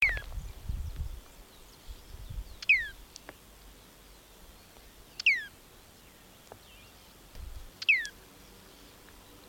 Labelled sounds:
Large Elaenia (Elaenia spectabilis)
- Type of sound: song
- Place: Barra do Quaraí, Rio Grande do Sul, Brazil
- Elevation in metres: 50
- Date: 2013-12-28 08:00